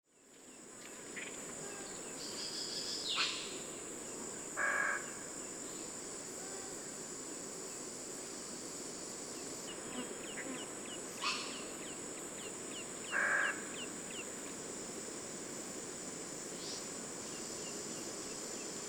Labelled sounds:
Halmahera Paradise-crow (Lycocorax pyrrhopterus)
- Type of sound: call
- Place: Lolobata National Park, Binagara Halmahera, Indonesia
- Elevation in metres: 190
- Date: 2015-01-03 15:41